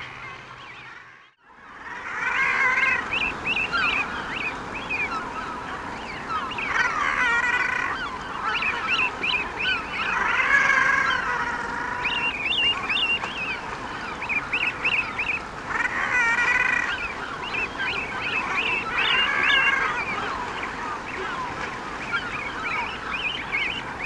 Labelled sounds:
Common Murre (Uria aalge)